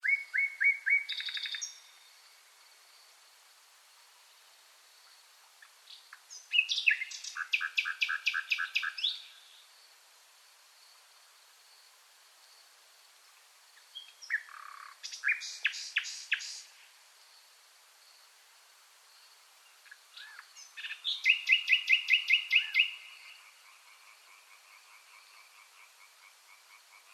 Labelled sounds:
Common Nightingale (Luscinia megarhynchos)
- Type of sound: song
- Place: Saint-Lumine-de-Coutais, Loire-Atlantique, Pays de la Loire, France
- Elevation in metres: 10
- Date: 2019-06-01 01:00